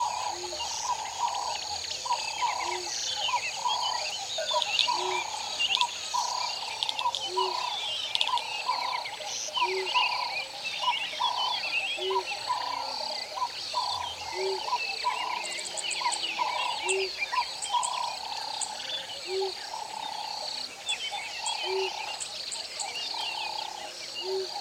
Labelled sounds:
Streaky-breasted Flufftail (Sarothrura boehmi)
- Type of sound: song
- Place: Zaagkuildrift road to Kgomo-Kgomo, Gauteng, South Africa
- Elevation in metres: 1000
- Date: 2021-02-25 07:30
- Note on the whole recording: Cow bells from local village in background